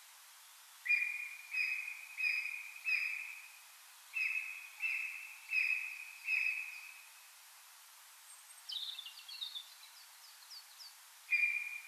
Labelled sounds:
Lesser Spotted Eagle (Clanga pomarina)
- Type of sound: call